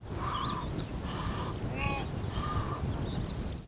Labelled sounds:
Egyptian Goose (Alopochen aegyptiaca)
- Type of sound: call
- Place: Açude da Apariça, Castro Verde, Beja District, Portugal
- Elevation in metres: 170
- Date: 2023-02-26 12:11